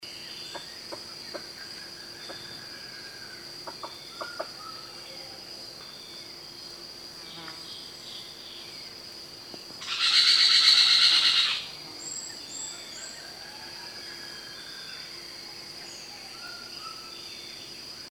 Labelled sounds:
Smoky-brown Woodpecker (Leuconotopicus fumigatus)
- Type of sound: call
- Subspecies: fumigatus
- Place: Napo: Napo Galeras, Ecuador
- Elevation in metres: 1175
- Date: 2005-04-02 06:40